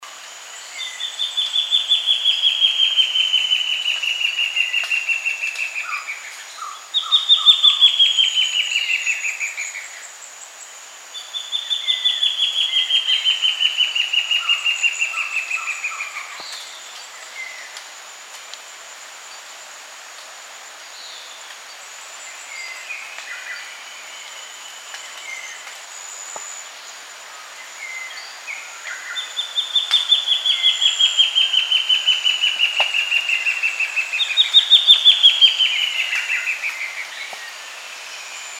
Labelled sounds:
Ash-breasted Antbird (Myrmoborus lugubris)
- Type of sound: song
- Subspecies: stictopterus
- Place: Ilha Anavilhanas, west of Manaus, Brazil
- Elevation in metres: 20
- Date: 2006-01-26 07:15
- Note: Male first (longer), followed by the female(shorter)